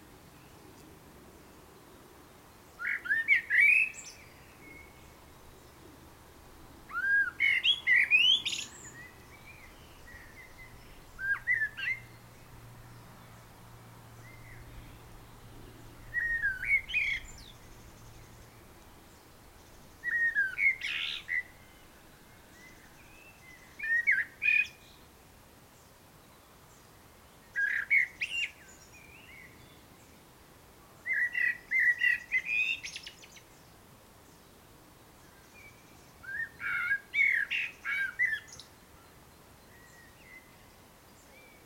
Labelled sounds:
Common Blackbird (Turdus merula)
- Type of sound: song